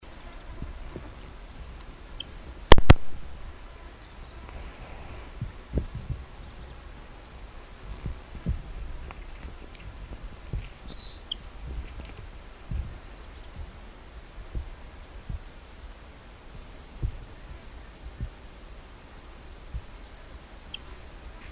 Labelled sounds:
Grassland Sparrow (Ammodramus humeralis)
- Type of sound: song
- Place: La Macarena, Meta, Colombia
- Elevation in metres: 280
- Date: 2013-10-02 05:30